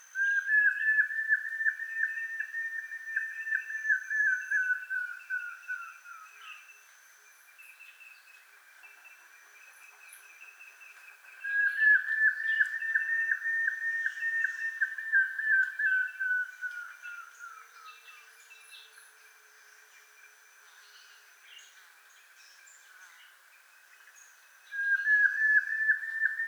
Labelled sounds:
Chocolate-backed Kingfisher (Halcyon badia)
- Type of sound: song